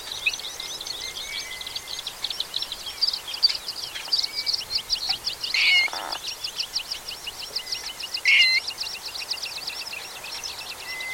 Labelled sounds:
European Golden Plover (Pluvialis apricaria)
- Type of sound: alarm call